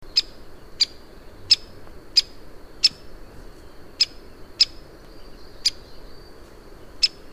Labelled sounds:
Great Spotted Woodpecker (Dendrocopos major)
- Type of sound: call
- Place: F65 - GEDRE, Ayrues, France
- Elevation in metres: 1200
- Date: 2010-05-26